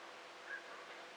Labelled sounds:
Black-crowned Night Heron (Nycticorax nycticorax)
- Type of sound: nocturnal flight call
- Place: Augan, Morbihan, Bretagne, France
- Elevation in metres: 90
- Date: 2020-04-05 22:30